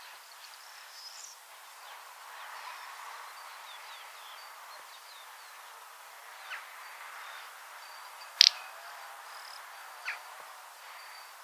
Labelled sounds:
Little Bustard (Tetrax tetrax)
- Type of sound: song